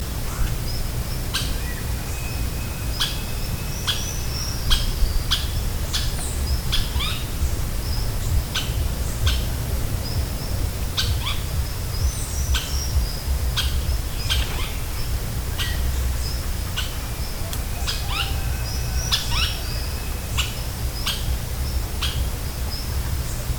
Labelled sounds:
White-eyed Foliage-gleaner (Automolus leucophthalmus)
- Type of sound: call
- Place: Siderópolis, Santa Catarina state, Brazil
- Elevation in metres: 180
- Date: 2014-08-10 17:30
- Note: In background Adenomera sp. (frog). Recorder: Panasonic RR-US300